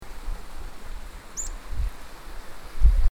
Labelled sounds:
European Rock Pipit (Anthus petrosus)
- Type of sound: flight call
- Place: Quendale, Shetland Islands, Scotland, United Kingdom
- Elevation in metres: 10
- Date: 2021-10-12 10:30
- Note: Flight call from bird around storm beach